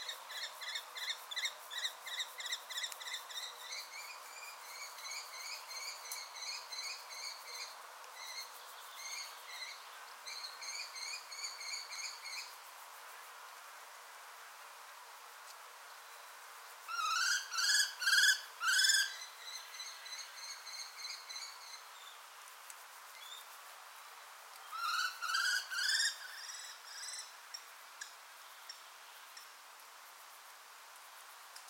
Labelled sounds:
Common Kestrel (Falco tinnunculus)
- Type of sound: call